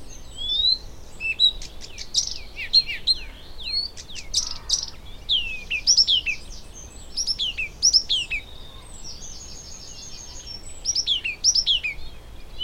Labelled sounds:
Blyth's Reed Warbler (Acrocephalus dumetorum)
- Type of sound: song